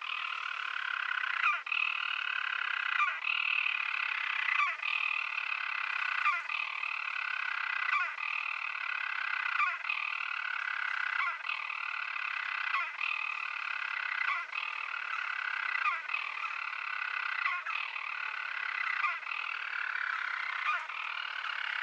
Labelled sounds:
European Storm Petrel (Hydrobates pelagicus)